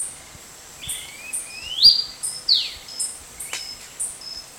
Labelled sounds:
Pale-bellied Mourner (Rhytipterna immunda)
- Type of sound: song
- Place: Junglaven area, Amazonas, Venezuela
- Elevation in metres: 100
- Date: 1993-11-01
- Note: ID certainty 100%. (Archiv. tape 5 side B track 58 seq. A)